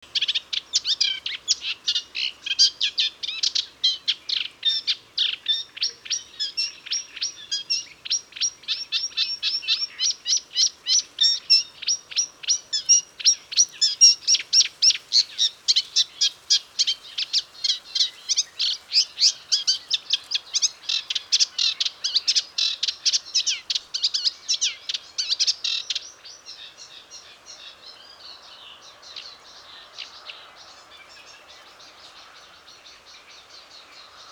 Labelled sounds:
Eurasian Reed Warbler (Acrocephalus scirpaceus)
- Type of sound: song
- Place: Saint-Laurent-du-Pont, Isère, Auvergne Rhône-Alpes, France
- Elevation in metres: 400
- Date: 2016-05-15 11:30